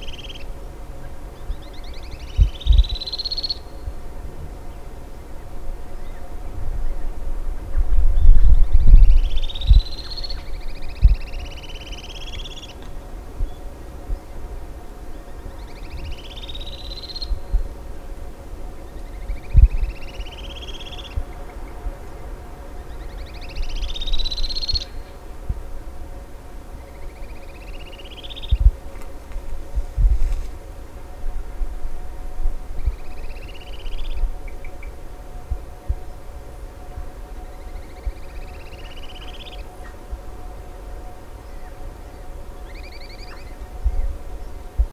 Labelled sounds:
White-chinned Thistletail (Asthenes fuliginosa)
- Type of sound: call